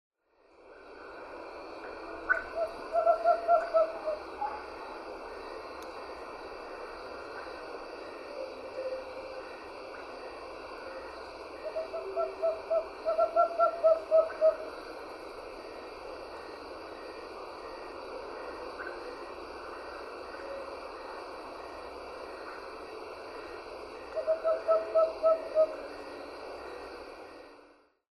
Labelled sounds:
Whiskered Screech Owl (Megascops trichopsis)
- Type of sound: song
- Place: Santiago Atitlán, Sololá, Guatemala
- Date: 2024-02-11 19:00